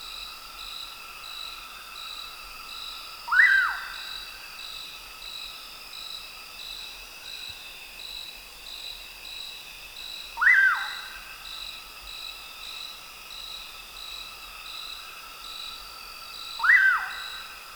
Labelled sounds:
Pauraque (Nyctidromus albicollis)
- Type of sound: song